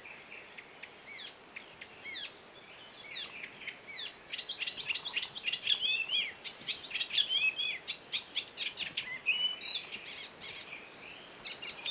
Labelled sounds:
Icterine Warbler (Hippolais icterina)
- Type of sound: song